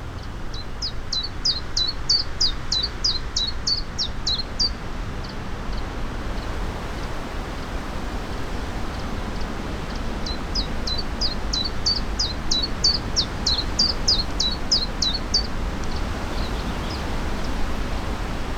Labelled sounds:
Common Chiffchaff (Phylloscopus collybita)